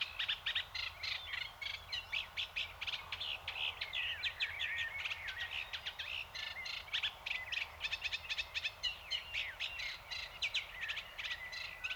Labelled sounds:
Eurasian Reed Warbler (Acrocephalus scirpaceus)
- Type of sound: song